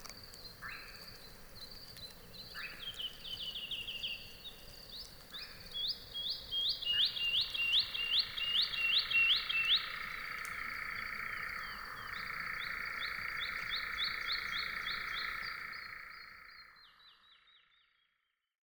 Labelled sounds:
European Nightjar (Caprimulgus europaeus)